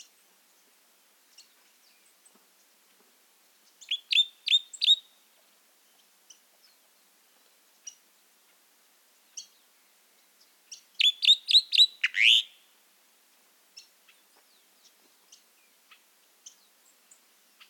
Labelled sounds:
Chalk-browed Mockingbird (Mimus saturninus)
- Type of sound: song
- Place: Parna Caparaó, Alto Caparaó, Minas Gerais, Brazil
- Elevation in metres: 2180
- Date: 2013-07-30 09:30